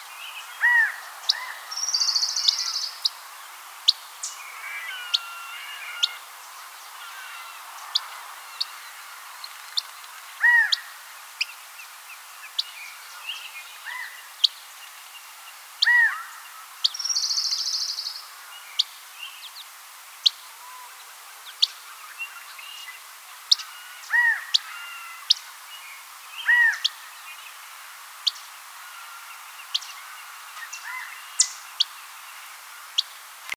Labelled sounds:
American Grey Flycatcher (Empidonax wrightii)
- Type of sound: call